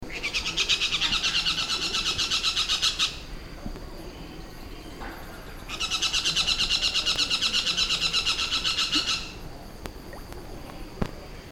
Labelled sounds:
White-winged Parakeet (Brotogeris versicolurus)
- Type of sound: song
- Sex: female, male
- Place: Maraã, Amazonas, Brazil
- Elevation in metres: 50
- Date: 2014-05-22 08:00